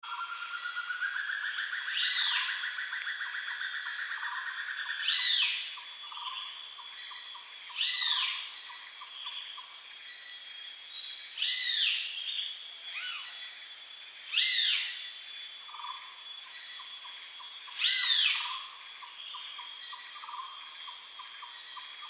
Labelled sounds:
Banded Broadbill (Eurylaimus javanicus)
- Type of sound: call, song
- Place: Taman Negara National Park, Malaysia
- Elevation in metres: 110
- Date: 2005-03-13 11:31
- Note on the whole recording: calls!